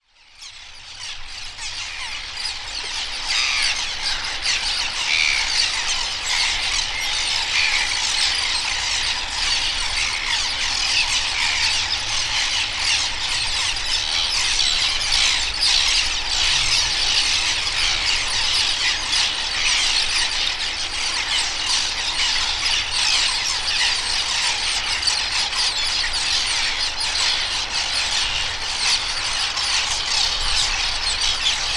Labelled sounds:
White-fronted Tern (Sterna striata)
- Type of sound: call
- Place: Kaiaua, Waikato, New Zealand
- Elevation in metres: 0
- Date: 2023-12-08 06:30
- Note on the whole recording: Recording made mid December 2023 of the estimated 2500 birds in the new white fronted tern colony at Kaiaua, Firth of Thames, Waikato District of New Zealand